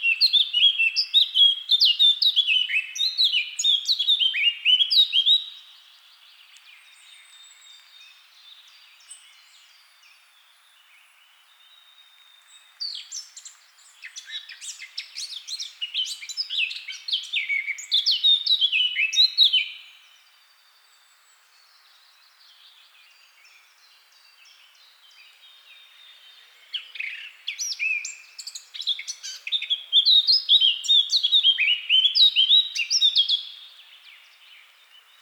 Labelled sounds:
Eurasian Blackcap (Sylvia atricapilla)
- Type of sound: song